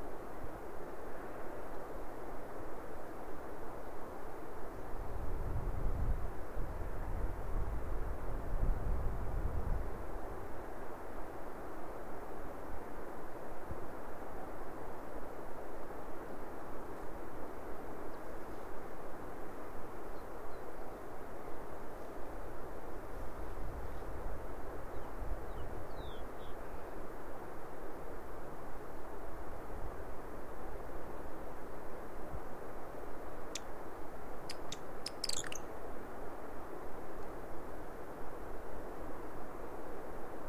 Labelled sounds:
Hudson's Black Tyrant (Knipolegus hudsoni)
- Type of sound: song